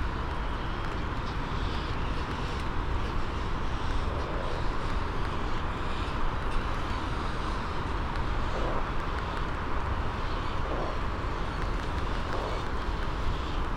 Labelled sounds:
Bonin Petrel (Pterodroma hypoleuca)